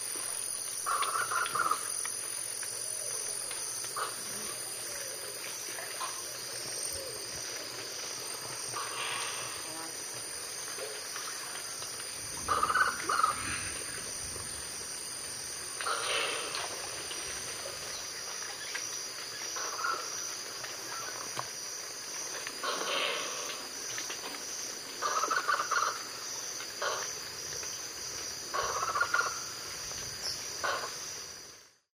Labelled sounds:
Greater Ani (Crotophaga major)
- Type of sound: call